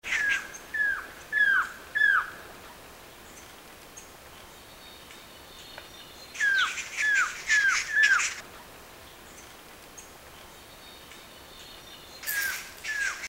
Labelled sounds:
Collared Trogon (Trogon collaris)
- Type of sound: call
- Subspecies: puella
- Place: Finca El Pilar, San Cristobal El Bajo, Sacatepequez, Guatemala
- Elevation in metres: 1700
- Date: 2013-03-04 08:00
- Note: Several birds in open pine-oak woodland